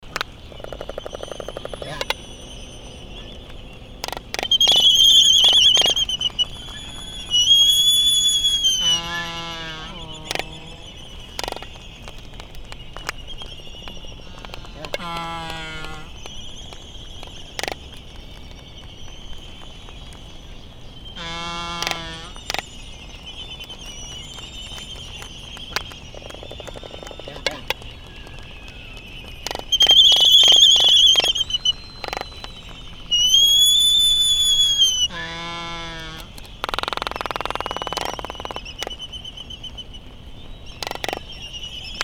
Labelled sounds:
Laysan Albatross (Phoebastria immutabilis)
- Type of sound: call, song
- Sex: female, male
- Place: Sand Island Midway Atoll, United States
- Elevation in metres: 10
- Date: 2012-03-13 06:20
- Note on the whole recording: Laysan albatross ... pair dancing ... open mic